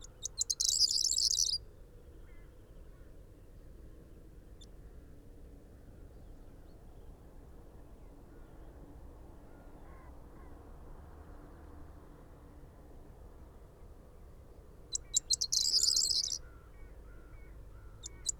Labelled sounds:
Corn Bunting (Emberiza calandra)
- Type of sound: song